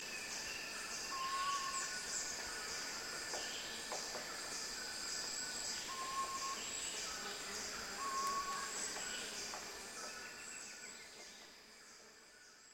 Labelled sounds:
Screaming Piha (Lipaugus vociferans)
- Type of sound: call
- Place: Saül, French Guiana
- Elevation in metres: 220
- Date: 2017-08-26 09:00
- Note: Habitat is primary forest